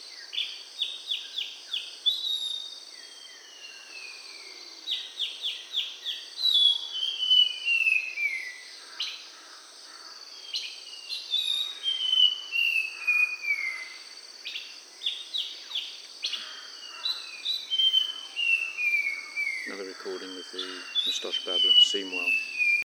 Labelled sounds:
Moustached Babbler (Malacopteron magnirostre)
- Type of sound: song